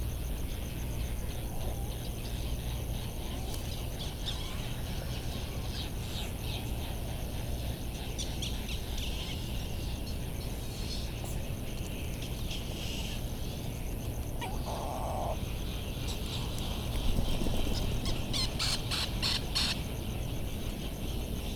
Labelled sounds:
Bonin Petrel (Pterodroma hypoleuca)